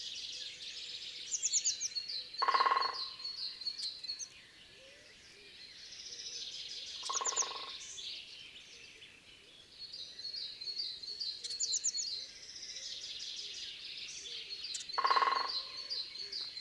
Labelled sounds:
Great Spotted Woodpecker (Dendrocopos major)
- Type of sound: drumming
- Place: Gmina Białowieża (near Białowieża), hajnowski, podlaskie, Poland
- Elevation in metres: 150
- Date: 2018-05-06 04:30